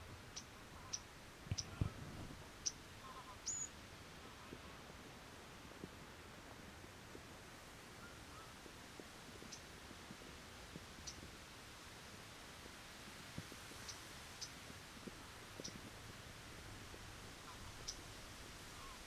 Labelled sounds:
Cetti's Warbler (Cettia cetti)
- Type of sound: call
- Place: Cherwell District (near Oddington), Oxfordshire, England, United Kingdom
- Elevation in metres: 60
- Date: 2022-07-31 07:26
- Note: Shrubs. No edit. Rain. The same bird as on XC798187